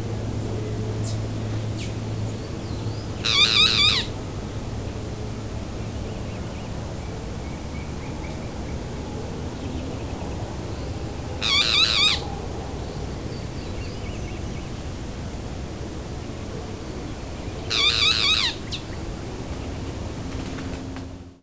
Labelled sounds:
Boat-billed Flycatcher (Megarynchus pitangua)
- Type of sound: call